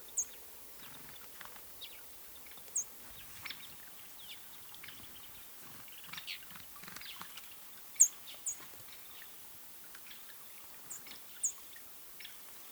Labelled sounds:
American Tree Sparrow (Spizelloides arborea)
- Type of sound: call